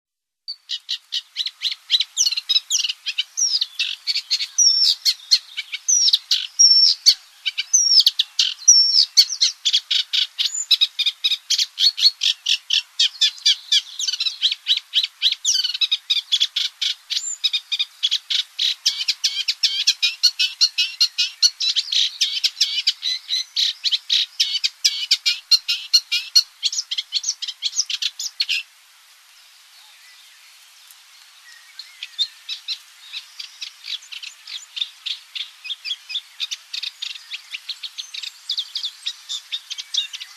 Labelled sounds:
Eurasian Reed Warbler (Acrocephalus scirpaceus)
- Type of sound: song
- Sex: male
- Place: Berlare, East Flanders, Flemish Region, Belgium
- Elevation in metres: 0
- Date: 2006-06-25 15:00
- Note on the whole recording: Locatie: Berlare, turfputten / vijvers achter woongebied